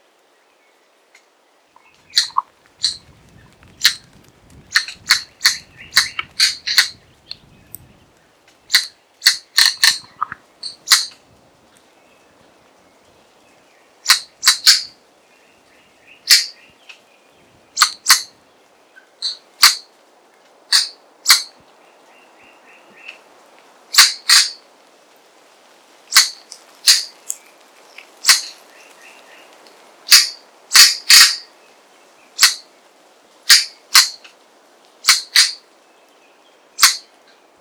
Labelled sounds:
Crested Guineafowl (Guttera pucherani)
- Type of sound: call
- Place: Makhado, Far North, Limpopo, South Africa
- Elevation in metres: 1300
- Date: 2018-11-24 06:00
- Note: Some noise filtered